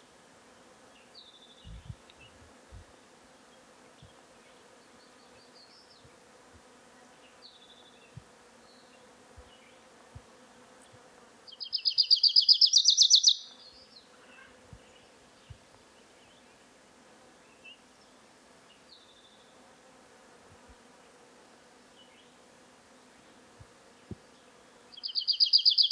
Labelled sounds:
Grace's Warbler (Setophaga graciae)
- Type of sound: song